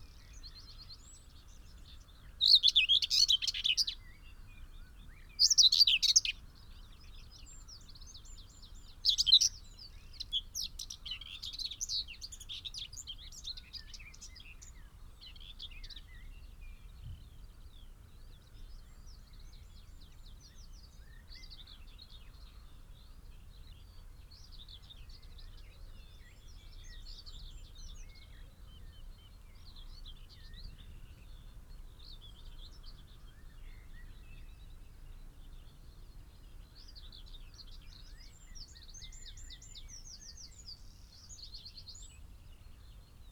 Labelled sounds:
Common Whitethroat (Curruca communis)
- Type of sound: song